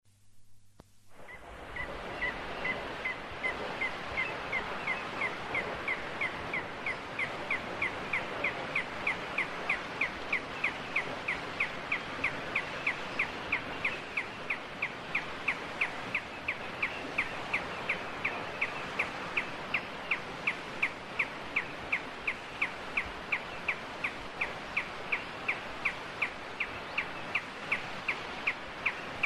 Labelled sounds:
Rufous-vented Tapaculo (Scytalopus femoralis)
- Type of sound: song
- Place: Gocta, near Chachapoyas, Amazonas, Peru
- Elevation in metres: 1750
- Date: 2006-05-28 09:00
- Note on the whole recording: Tentative ID confirmed by Niels Krabbe. This bird was in scrub by the waterfall